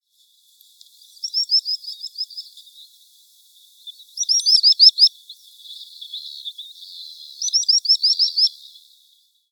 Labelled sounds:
Common Sandpiper (Actitis hypoleucos)
- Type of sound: call
- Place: Eidersperrwerk Ost, Kating, Eiderstedt, Schleswig-Holstein, Germany
- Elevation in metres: 0
- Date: 2013-07-17 20:43